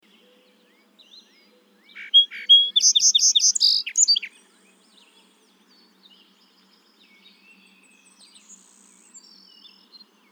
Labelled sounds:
Song Sparrow (Melospiza melodia)
- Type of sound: song
- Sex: male
- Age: adult
- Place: Woodmont Orchard Hollis, Hillsborough County, New Hampshire, United States
- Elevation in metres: 120
- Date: 2019-07-29 10:30